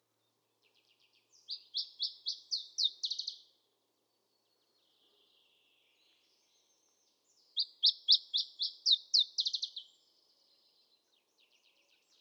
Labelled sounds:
Iberian Chiffchaff (Phylloscopus ibericus)
- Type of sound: song
- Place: Fontainebleau, Seine-et-Marne, Île-de-France, France
- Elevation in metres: 130
- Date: 2020-05-12 06:00